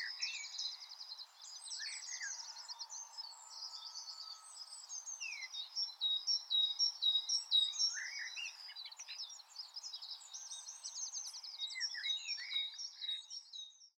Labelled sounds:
Great Tit (Parus major)
- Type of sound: song